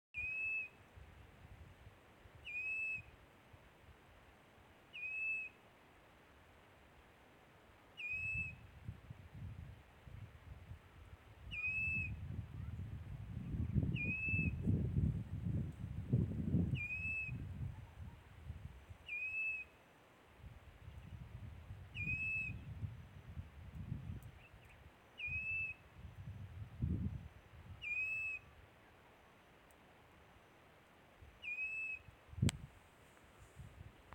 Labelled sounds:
Blue-naped Mousebird (Urocolius macrourus)
- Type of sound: whistle
- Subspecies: macrourus
- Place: Mandegee farm, oloitoktok, Kenya
- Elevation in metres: 1500
- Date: 2020-07-17 17:08